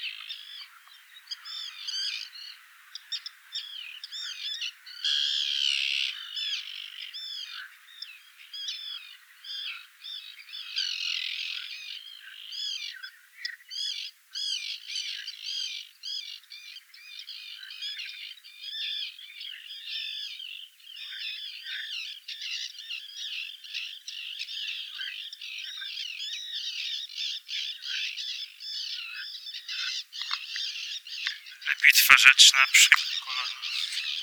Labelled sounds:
Black-headed Gull (Chroicocephalus ridibundus)
- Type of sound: flight call